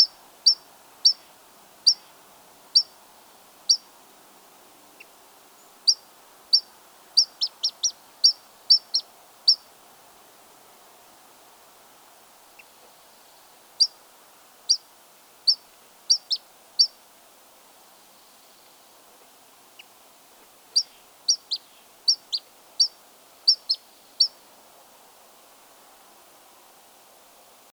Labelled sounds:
Pygmy Nuthatch (Sitta pygmaea)
- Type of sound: call